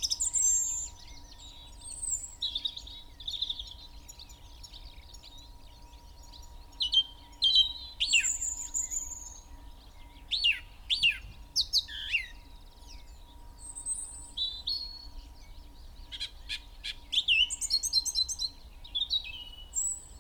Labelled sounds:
Song Thrush (Turdus philomelos)
- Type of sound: song